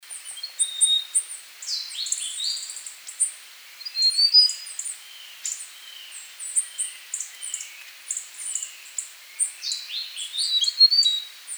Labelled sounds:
Mountain Tailorbird (Phyllergates cucullatus)
- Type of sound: song
- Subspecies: stentor
- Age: juvenile
- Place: Wolo, Kolaka Regency, South East Sulawesi, Indonesia
- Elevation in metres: 1200
- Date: 2018-09-17 07:44